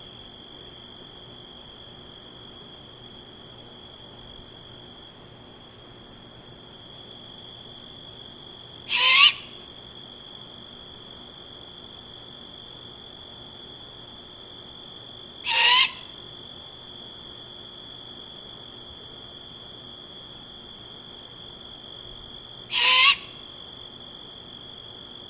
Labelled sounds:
Great Horned Owl (Bubo virginianus)
- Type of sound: begging call